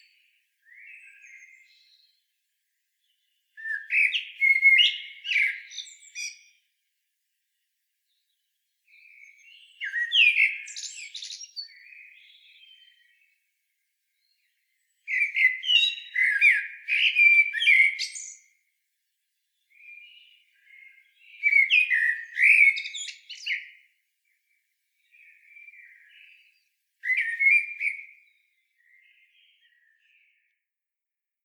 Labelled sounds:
Common Blackbird (Turdus merula)
- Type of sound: song